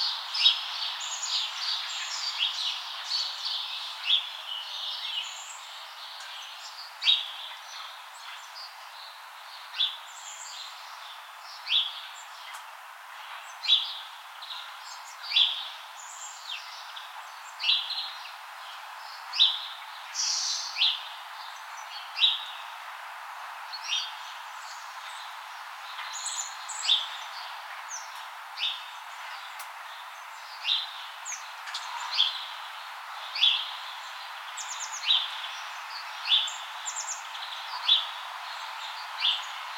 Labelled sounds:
House Sparrow (Passer domesticus)